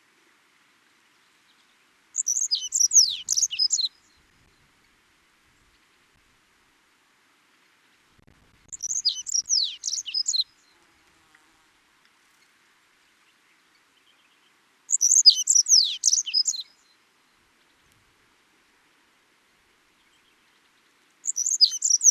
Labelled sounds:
Hellmayr's Pipit (Anthus hellmayri)
- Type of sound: song